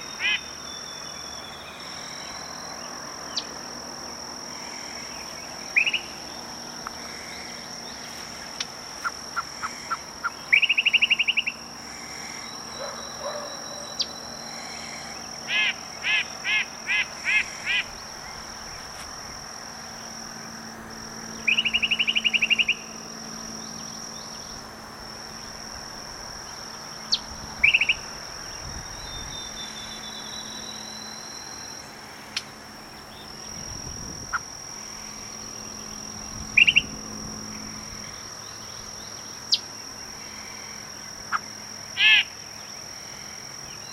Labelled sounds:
Yellow-breasted Chat (Icteria virens)